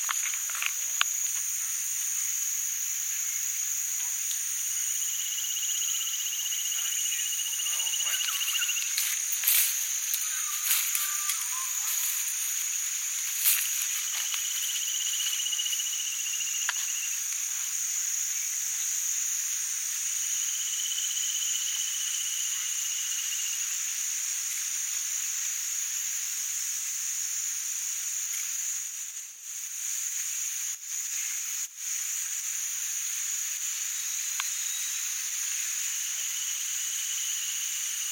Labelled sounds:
Little Bronze Cuckoo (Chrysococcyx minutillus)
- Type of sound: call
- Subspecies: poecilurus
- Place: Boys Town Road, Kiunga, Western Province, Papua New Guinea
- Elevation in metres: 50
- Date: 2019-09-08 08:00